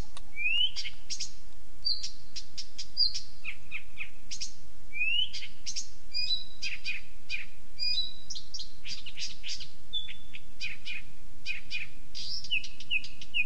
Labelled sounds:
Blyth's Reed Warbler (Acrocephalus dumetorum)
- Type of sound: song